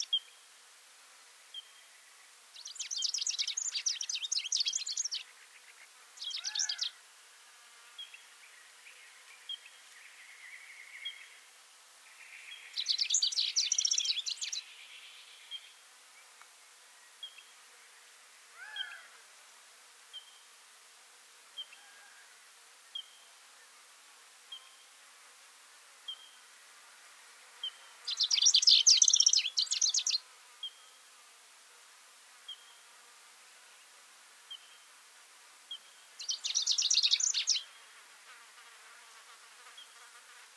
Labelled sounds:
Rufous-crowned Sparrow (Aimophila ruficeps)
- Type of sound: song